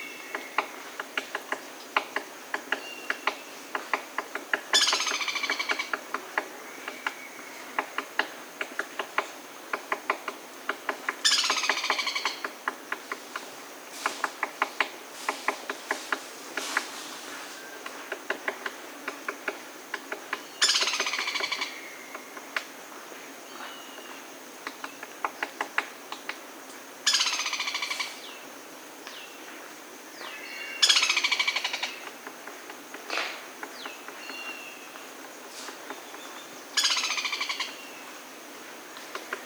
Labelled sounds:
White-naped Woodpecker (Chrysocolaptes festivus)
- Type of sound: call